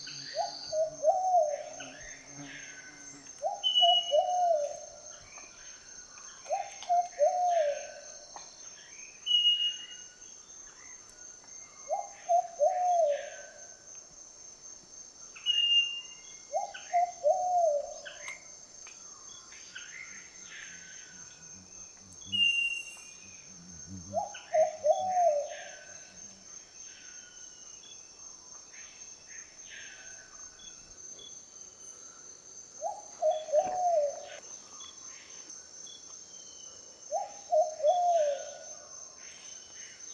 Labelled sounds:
Plumbeous Pigeon (Patagioenas plumbea)
- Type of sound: song
- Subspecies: bogotensis
- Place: San Jose de Payamino (near San José de Payamino), Cantón de Loreto, Orellana, Ecuador
- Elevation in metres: 360
- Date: 2023-08-30 08:00